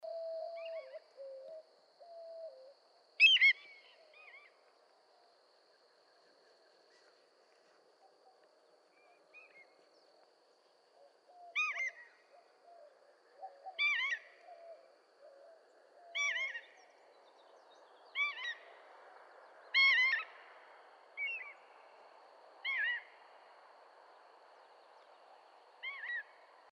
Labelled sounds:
Willet (Tringa semipalmata)
- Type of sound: call
- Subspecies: inornata
- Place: Estero El Soldado, San Carlos, Guaymas, Sonora, Mexico
- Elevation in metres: 0
- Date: 2018-05-08 06:37
- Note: calls from two birds in long-distance flight low over Estero El Soldado